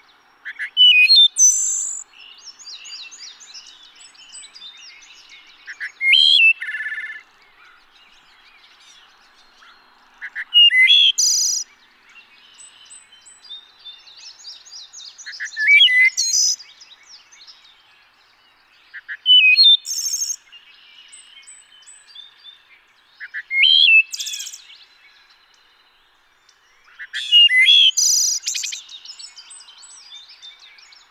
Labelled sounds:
Wood Thrush (Hylocichla mustelina)
- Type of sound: song